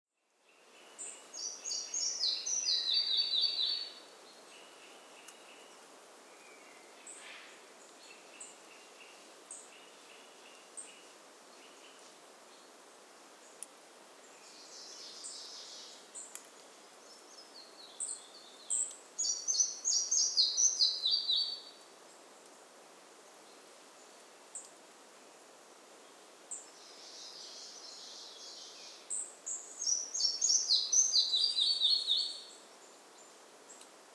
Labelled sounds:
Red-breasted Flycatcher (Ficedula parva)
- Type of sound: song
- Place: Makarud, Mazandaran Province, Iran
- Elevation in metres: 1400
- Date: 2022-04-20 12:15